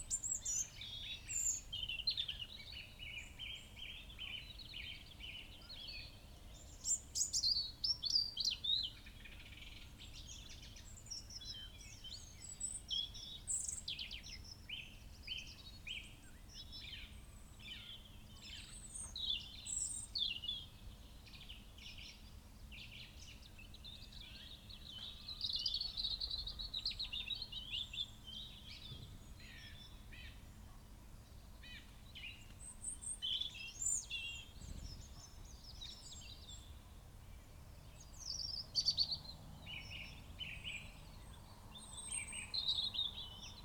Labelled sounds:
European Robin (Erithacus rubecula)
- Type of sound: song